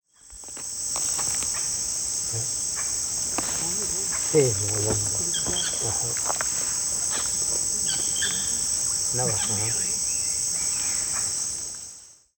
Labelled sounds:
Northern Mealy Amazon (Amazona guatemalae)
- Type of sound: call
- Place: La Esmeralda, Santa María Chimalapa, Oaxaca, Mexico
- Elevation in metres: 100
- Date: 2022-11-24 7:05
- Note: Natural vocalization from 2 distant flying birds